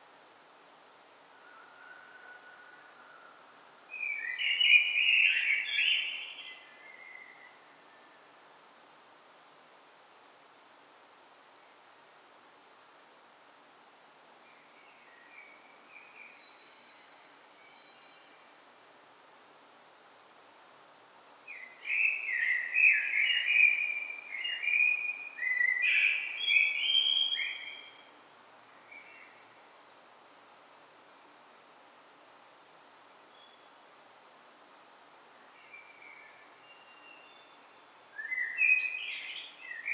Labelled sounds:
Common Blackbird (Turdus merula)
- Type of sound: song